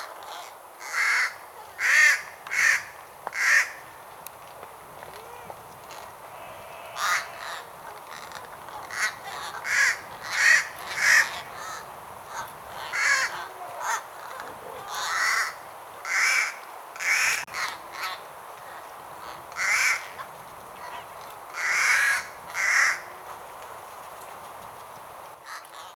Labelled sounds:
Hispaniolan Palm Crow (Corvus palmarum)
- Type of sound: call